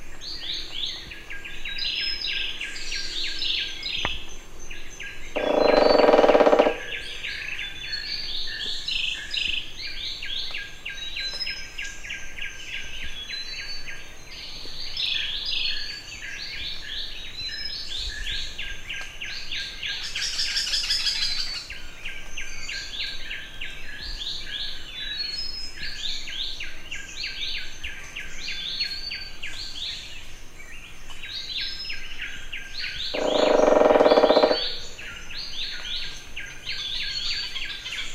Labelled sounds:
Pale-headed Woodpecker (Gecinulus grantia)